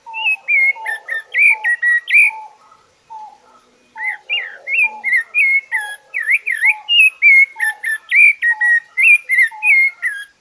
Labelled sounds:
Rufous-bellied Thrush (Turdus rufiventris)
- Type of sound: song